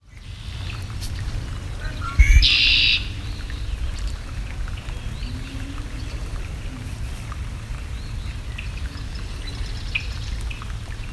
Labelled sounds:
Red-winged Blackbird (Agelaius phoeniceus)
- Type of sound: song
- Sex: male
- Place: Mass Audubon's Ipswich River Wildlife Sanctuary (near Topsfield), Essex County, Massachusetts, United States
- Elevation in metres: 10
- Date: 2020-06-28 16:30
- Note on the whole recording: Multiple birds. Loudest one was sitting on branch of a dead tree in the wetland directly in front of me. Male, based on red/yellow shoulder patches. Recorded on a boardwalk through wetland area. Background noise from light rain. Recorded with an iPhone SE